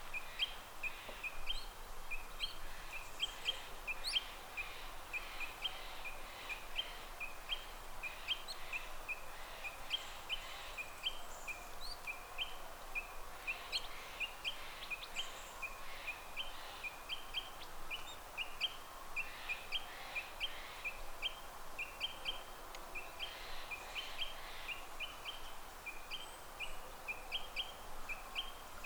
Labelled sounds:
Steller's Jay (Cyanocitta stelleri)
- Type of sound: call